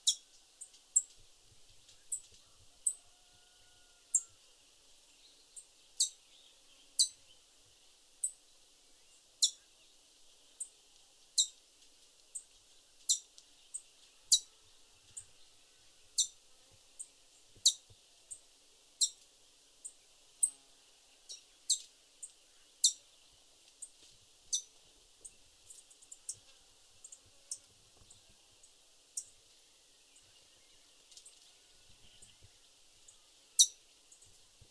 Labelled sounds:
Prevost's Ground Sparrow (Melozone biarcuata)
- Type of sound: call